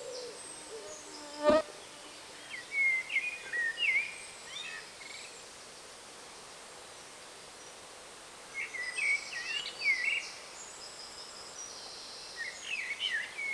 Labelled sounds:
Common Blackbird (Turdus merula)
- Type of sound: song